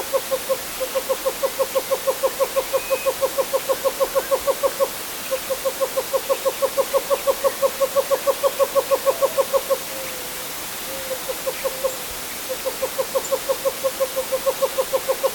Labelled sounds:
Western Screech Owl (Megascops kennicottii)